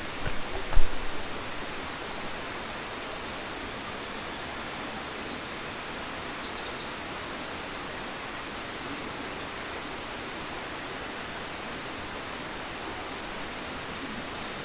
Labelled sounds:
Tablas Fantail (Rhipidura sauli)
- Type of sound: masl call
- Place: Dubduban, San agustin, Tablas, Philippines
- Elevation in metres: 50
- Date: 2018-04-13 10:30